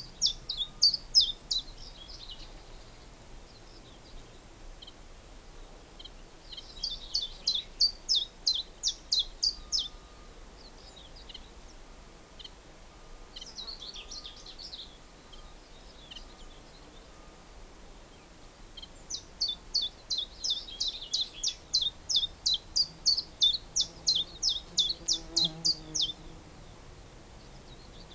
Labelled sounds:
Common Chiffchaff (Phylloscopus collybita)
- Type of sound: song